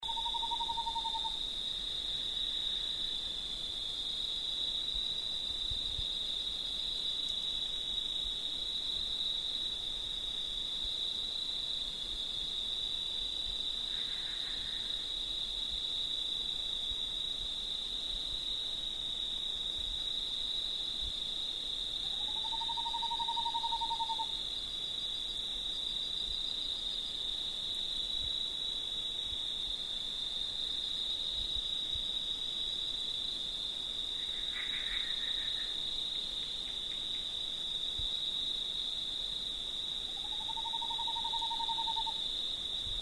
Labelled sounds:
Tropical Screech Owl (Megascops choliba)
- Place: San Lorenzo Ridge, Santa Marta.Magadalena, Colombia
- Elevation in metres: 2200
- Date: 2010-02-24 19:10
- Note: Santa Marta Screch Owl